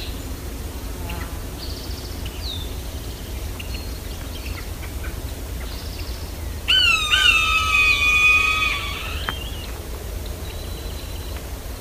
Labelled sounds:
Swainson's Hawk (Buteo swainsoni)